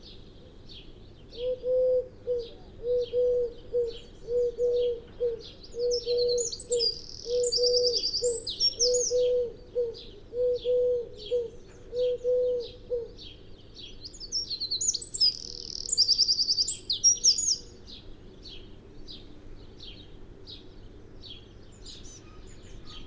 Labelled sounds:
Eurasian Collared Dove (Streptopelia decaocto)
- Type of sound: song
- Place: Ryedale District (near Helperthorpe), North Yorkshire, England, United Kingdom
- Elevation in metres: 80
- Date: 2015-04-28 05:28